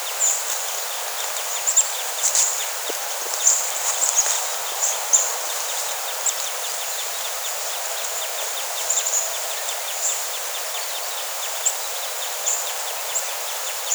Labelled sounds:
Red Crossbill (Loxia curvirostra)
- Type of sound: flight call
- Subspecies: benti
- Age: adult
- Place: MacCready Reserve, Liberty Township, Jackson County, Michigan, United States
- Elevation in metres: 320
- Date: 2024-01-04 13:30
- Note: Recorded with Samsung S20 phone using the Merlin app. Edited and amplified using Audacity